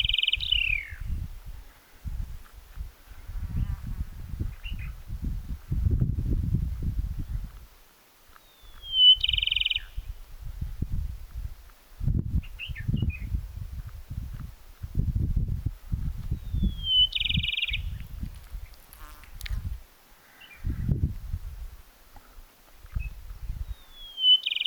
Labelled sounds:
African Rock Pipit (Anthus crenatus)
- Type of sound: song